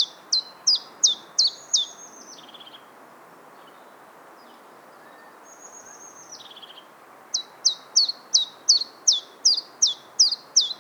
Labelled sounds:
Common Chiffchaff (Phylloscopus collybita)
- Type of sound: song